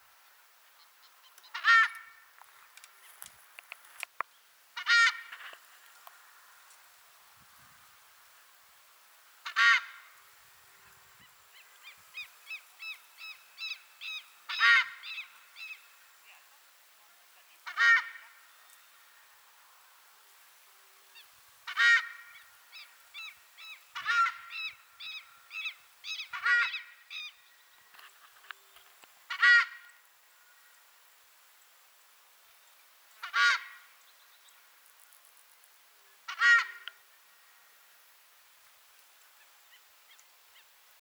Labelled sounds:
Southern Screamer (Chauna torquata)
- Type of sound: call